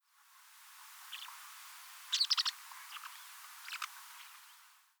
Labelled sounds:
Mountain Parakeet (Psilopsiagon aurifrons)
- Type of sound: alarm call, call
- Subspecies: margaritae
- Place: Putre, Chile
- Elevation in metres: 3500
- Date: 2019-08-03 16:00